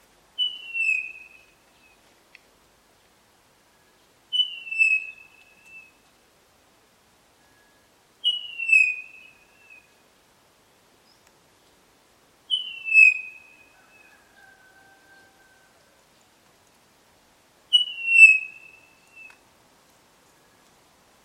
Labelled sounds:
Bokmakierie (Telophorus zeylonus)
- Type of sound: song
- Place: Rietvlei nr 2, Montagu, Western Cape, South Africa
- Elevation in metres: 440
- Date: 2017-09-20 15:50
- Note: pee hew song phrase and its echo :-)